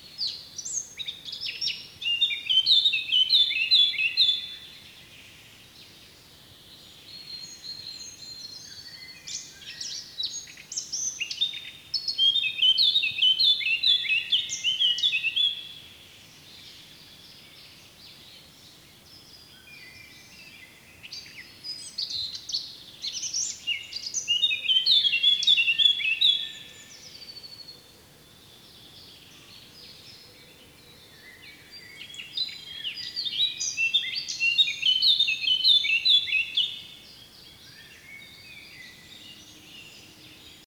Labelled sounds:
Eurasian Blackcap (Sylvia atricapilla)
- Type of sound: song